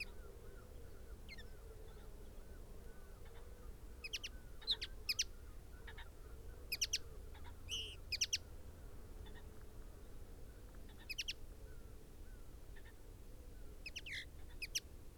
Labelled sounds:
Common Linnet (Linaria cannabina)